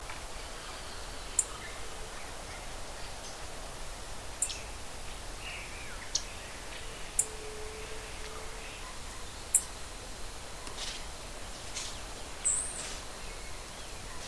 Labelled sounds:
Rusty-crowned Ground Sparrow (Melozone kieneri)
- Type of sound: call
- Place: Volcán del Fuego, Jalisco, Mexico
- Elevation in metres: 1200
- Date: 2002-03-25 18:00
- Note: ID certainty 100%. (Archiv. tape 141 side B track 48 seq. A)